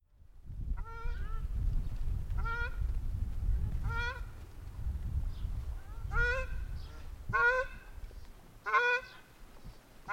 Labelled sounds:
Ruddy Shelduck (Tadorna ferruginea)
- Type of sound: alarm call, call
- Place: Tuul River, near Hustai NP (approximate location), Mongolia
- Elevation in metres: 1100
- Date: 2019-07-08 14:00
- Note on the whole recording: Agitation calls of adult flying around recordist. Two cuts of same bird, taken a minute or so apart. Probably same bird as featured in XC495057